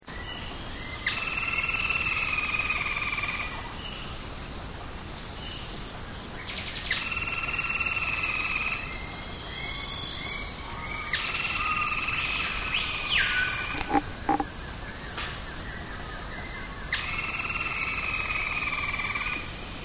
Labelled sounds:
Olive-backed Foliage-gleaner (Automolus infuscatus)
- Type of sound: song
- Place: Peru Sachavacayoc Lodge, Tambopata, Peru
- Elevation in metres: 270
- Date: 2003-09-27